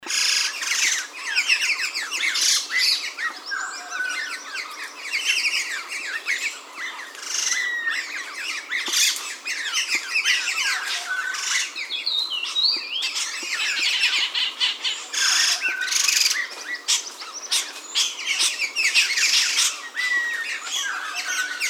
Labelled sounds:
White-cheeked Laughingthrush (Pterorhinus vassali)
- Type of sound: call
- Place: Deo Nui San Pass, Di Linh, Vietnam
- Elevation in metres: 1170
- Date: 2014-03-14 07:15